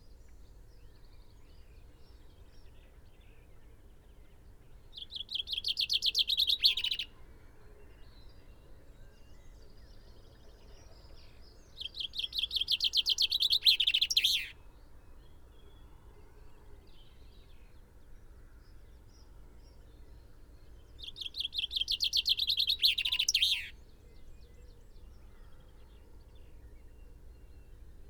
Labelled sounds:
Common Chaffinch (Fringilla coelebs)
- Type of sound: song